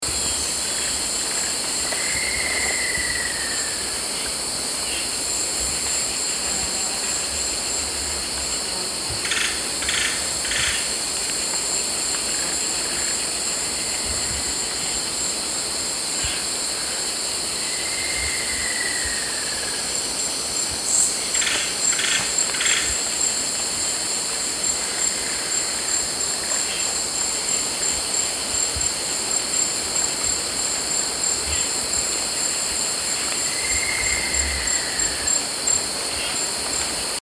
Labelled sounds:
Spot-backed Antwren (Herpsilochmus dorsimaculatus)
- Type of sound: song
- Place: Tabatinga, State of Amazonas, Brazil
- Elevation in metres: 100
- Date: 2020-09-25 07:30